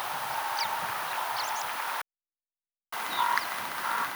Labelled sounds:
Blyth's Pipit (Anthus godlewskii)
- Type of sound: flight call
- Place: Gmina Pobiedziska (near Pruszewiec), Poznań County, Greater Poland Voivodeship, Poland
- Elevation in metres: 100
- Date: 2023-11-27 08:30